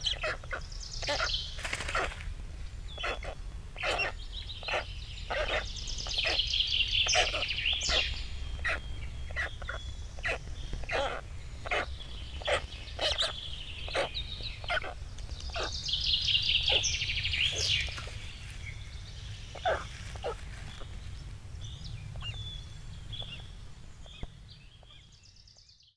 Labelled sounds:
Black Stork (Ciconia nigra)